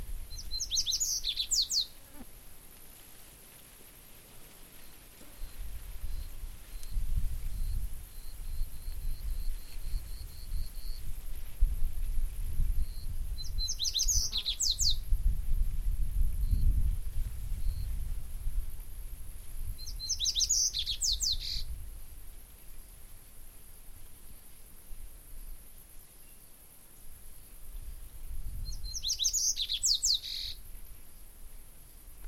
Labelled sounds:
Double-collared Seedeater (Sporophila caerulescens)
- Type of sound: song
- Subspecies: caerulescens
- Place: Parque Municipal Montanhas de Teresópolis, Rio de Janeiro, Brazil
- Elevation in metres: 1100
- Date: 2016-01-04 15:30
- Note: Pedra da Tartaruga trail